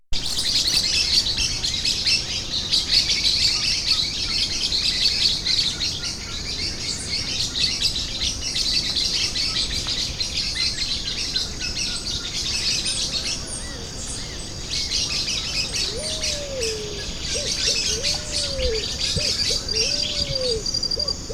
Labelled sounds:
Cobalt-rumped Parrotlet (Forpus xanthopterygius)
- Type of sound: call
- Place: São José dos Campos, São Paulo, Brazil
- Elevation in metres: 550
- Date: 2017-01-11 07:30